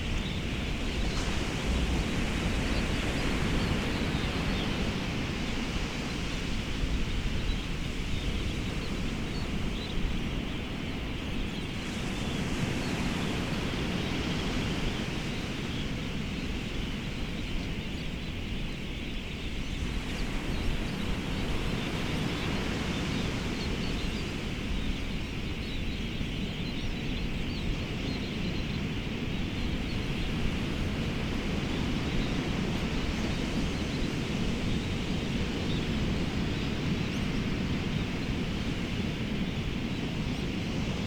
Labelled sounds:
Dunlin (Calidris alpina)
- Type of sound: call